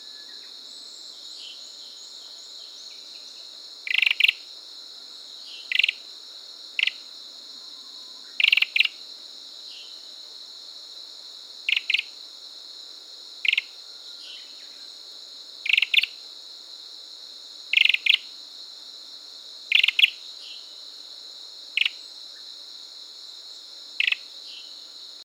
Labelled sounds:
Okinawa Robin (Larvivora namiyei)
- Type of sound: call